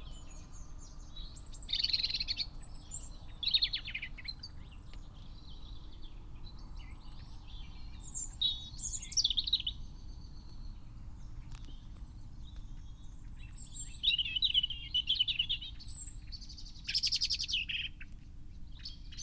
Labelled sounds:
European Robin (Erithacus rubecula)
- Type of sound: song